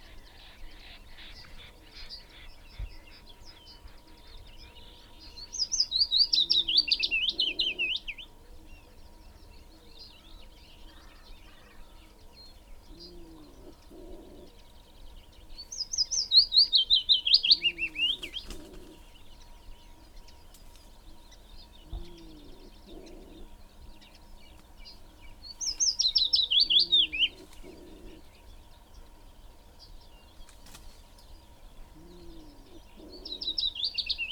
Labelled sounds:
Willow Warbler (Phylloscopus trochilus)
- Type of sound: song